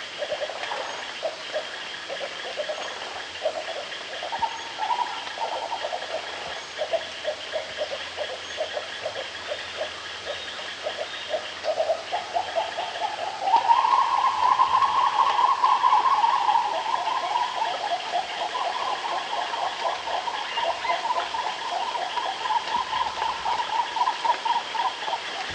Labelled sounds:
Green Ibis (Mesembrinibis cayennensis)